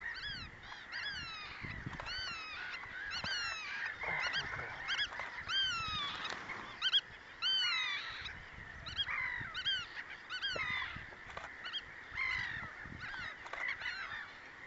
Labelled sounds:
Black-tailed Godwit (Limosa limosa)
- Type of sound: alarm call, flight call
- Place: Alatyr, Russian Federation
- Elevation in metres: 80
- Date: 2013-06-08 04:00